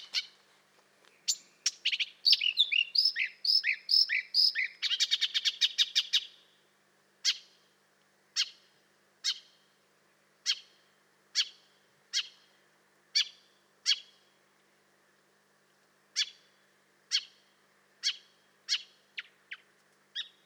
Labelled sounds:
Marsh Warbler (Acrocephalus palustris)
- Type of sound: song